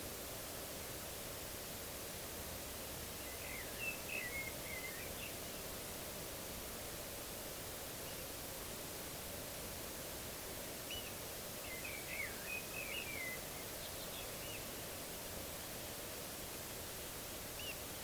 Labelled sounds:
Common Blackbird (Turdus merula)
- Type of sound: song
- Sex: male
- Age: adult
- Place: Thistle Cottage (near Sandwick), Shetland Islands, Scotland, United Kingdom
- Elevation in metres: 50
- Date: 2021-05-20 01:55